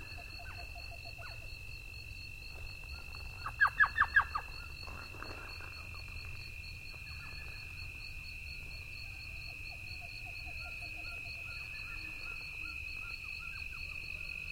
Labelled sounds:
Elf Owl (Micrathene whitneyi)
- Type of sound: song